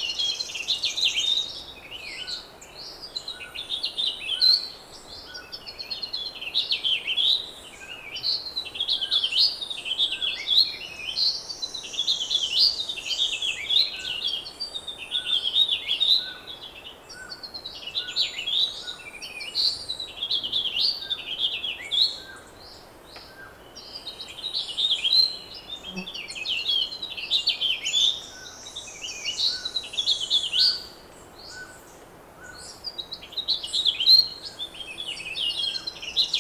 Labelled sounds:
Russet-crowned Warbler (Myiothlypis coronata)